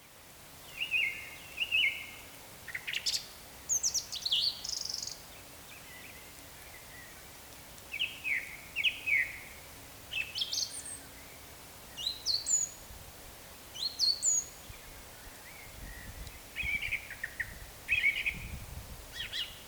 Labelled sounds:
Song Thrush (Turdus philomelos)
- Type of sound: song
- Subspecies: philomelos
- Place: Route forestière, Thoiry, Ain, France
- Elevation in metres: 1050
- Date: 2014-04-16 20:30
- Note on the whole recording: Several Song Thrushes singing at dusk